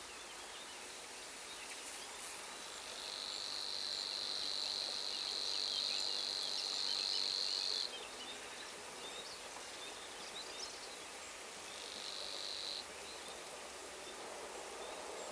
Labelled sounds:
Savi's Warbler (Locustella luscinioides)